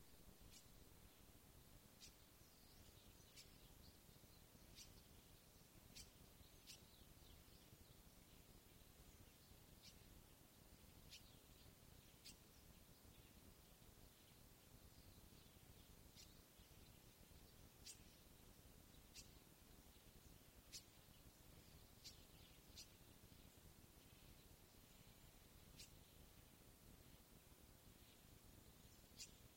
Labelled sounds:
Little Weaver (Ploceus luteolus)
- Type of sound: call
- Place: Lake Chelekleka, Ethiopia
- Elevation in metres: 1900
- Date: 2013-08-05 18:30